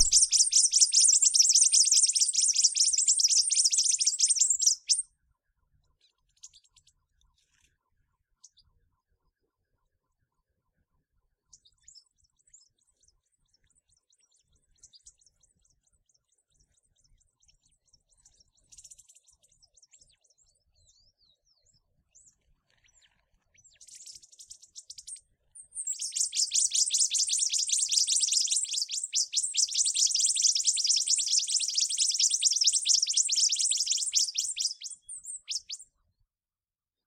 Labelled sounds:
Black-chested Sparrow (Peucaea humeralis)
- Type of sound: song
- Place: CAmino a los limones Tlayecac Morelos, Mexico
- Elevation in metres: 1400
- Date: 2016-07-12 06:30